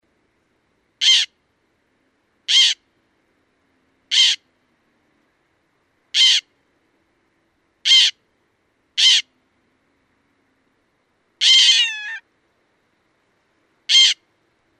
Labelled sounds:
Corn Crake (Crex crex)
- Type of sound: call, song
- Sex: female
- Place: Porsmose, Denmark
- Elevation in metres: 30
- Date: 2013-06-28 01:30